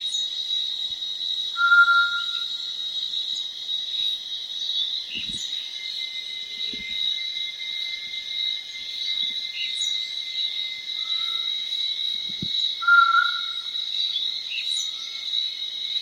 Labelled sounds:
Thicket Tinamou (Crypturellus cinnamomeus)
- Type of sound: song
- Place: San Marcos, Honduras
- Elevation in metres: 950
- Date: 2014-04-08 18:00